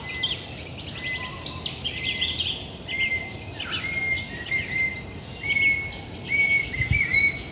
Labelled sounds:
Brush Cuckoo (Cacomantis variolosus)
- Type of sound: call
- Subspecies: variolosus
- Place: Charles Darwin University, Darwin Municipality, Northern Territory, Australia
- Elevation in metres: 10
- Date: 2021-04-23 06:44